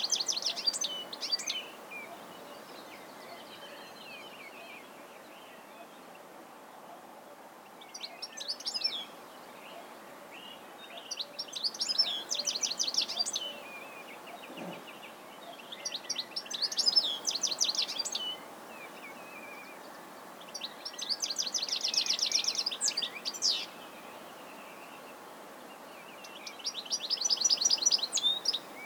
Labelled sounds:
European Goldfinch (Carduelis carduelis)
- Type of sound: song